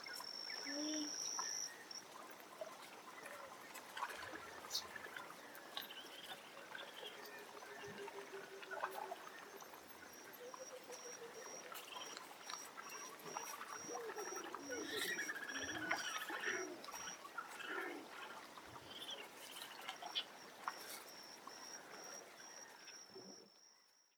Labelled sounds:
Black Crake (Zapornia flavirostra)
- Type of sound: call